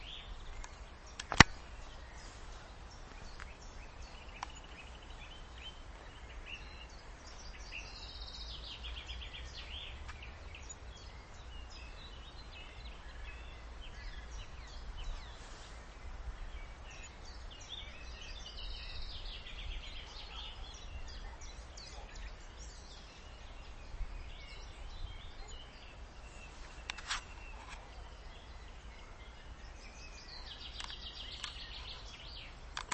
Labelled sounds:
Common Chaffinch (Fringilla coelebs)
- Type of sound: song
- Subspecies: coelebs
- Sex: male
- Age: adult
- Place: Gmina Kęty (near Kęty), Powiat oświęcimski, Małopolskie, Poland
- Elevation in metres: 280
- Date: 2021-05-06 17:40